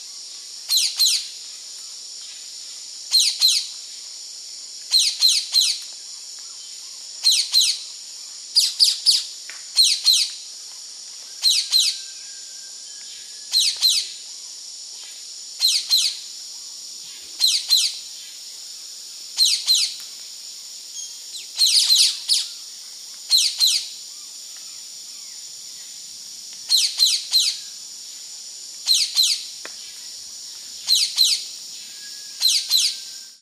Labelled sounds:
Blue-rumped Parrot (Psittinus cyanurus)
- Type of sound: call